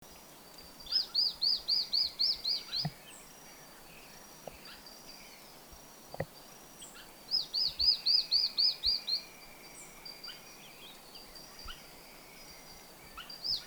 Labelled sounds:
Tropical Gnatcatcher (Polioptila plumbea)
- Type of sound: song
- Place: Conde, State of Bahia, Brazil
- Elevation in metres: 100
- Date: 2014-02-03 06:00
- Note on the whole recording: FCF759 - Fonoteca Casa da Floresta